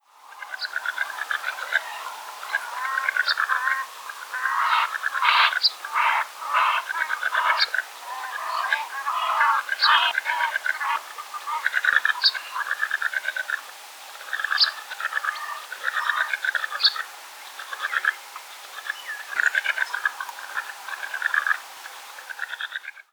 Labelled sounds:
Cape Shoveler (Spatula smithii)
- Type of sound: call
- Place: Klerksdorp, Southern DC, North West, South Africa
- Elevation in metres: 1300
- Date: 2019-05-25 16:00
- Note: Males and females interacting on the water